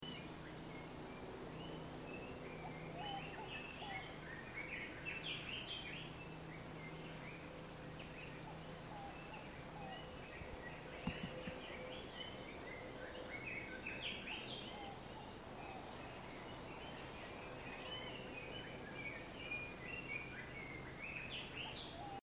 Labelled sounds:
Grey Whistler (Pachycephala simplex)
- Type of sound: call
- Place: East Point, Darwin Municipality, Northern Territory, Australia
- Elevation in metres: 20
- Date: 2017-04-10 07:00
- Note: Several birds calling at dawn